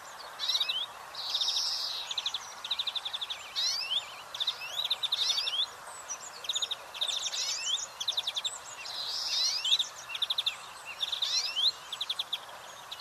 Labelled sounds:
European Greenfinch (Chloris chloris)